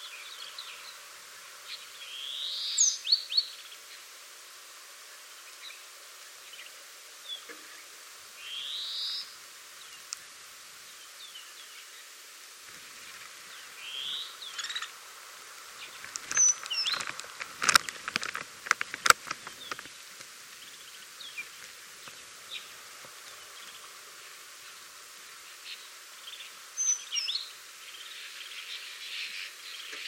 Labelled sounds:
Snow Bunting (Plectrophenax nivalis)